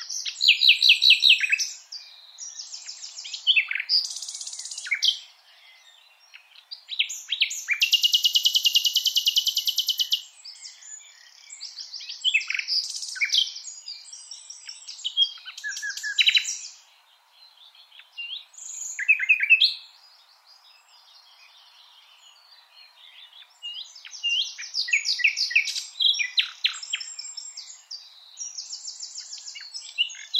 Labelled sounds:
Common Nightingale (Luscinia megarhynchos)
- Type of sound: song